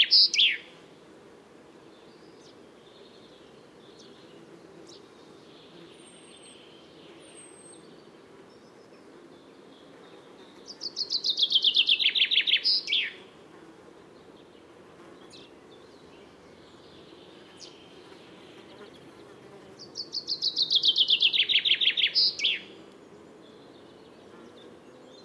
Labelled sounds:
Common Chaffinch (Fringilla coelebs)
- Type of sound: song